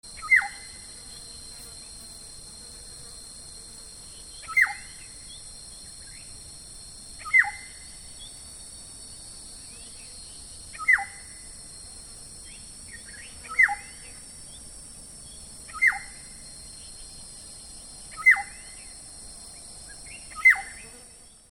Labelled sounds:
Black-headed Oriole (Oriolus larvatus)
- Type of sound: song
- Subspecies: angolensis
- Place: Christon Bank, Harare, Zimbabwe
- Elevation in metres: 1380
- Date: 2012-10-26 17:15